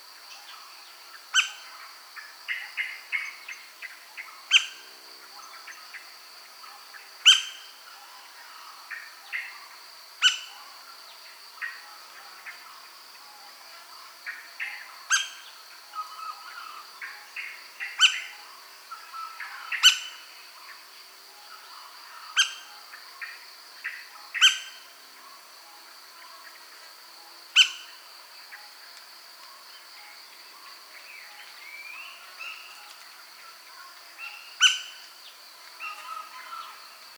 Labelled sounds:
Laced Woodpecker (Picus vittatus)
- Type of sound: call